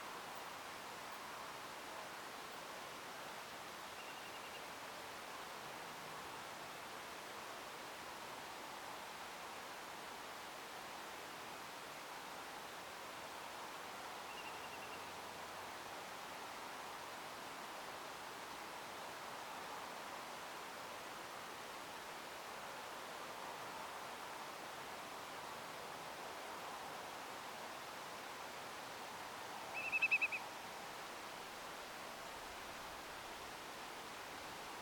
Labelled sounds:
Eurasian Whimbrel (Numenius phaeopus)
- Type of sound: flight call, nocturnal flight call
- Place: Great Britain (near Wallington), Greater London, England, United Kingdom
- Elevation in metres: 80
- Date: 2020-07-31 00:57